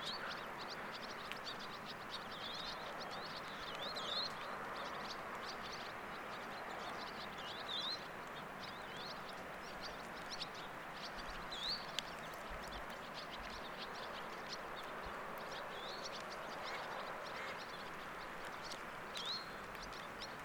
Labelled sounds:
Barn Swallow (Hirundo rustica)
- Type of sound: call